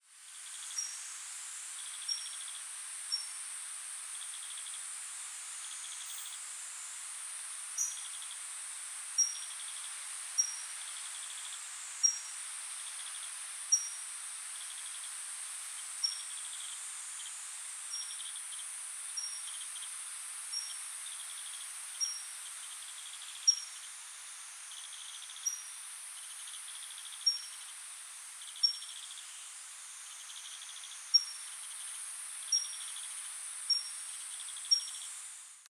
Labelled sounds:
Pale-legged Leaf Warbler (Phylloscopus tenellipes)
- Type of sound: call
- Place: Kala Pathar, Andaman and Nicobar Islands, India
- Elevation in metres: 80
- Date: 2022-12-16 06:30